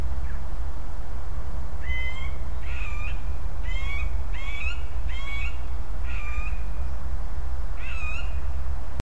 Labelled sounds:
Middle Spotted Woodpecker (Dendrocoptes medius)
- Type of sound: song
- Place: Sint Jansteen, Hulst, Zeeland, Netherlands
- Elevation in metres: 10
- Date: 2014-03-06 11:30
- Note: Singing while climbing up in a tree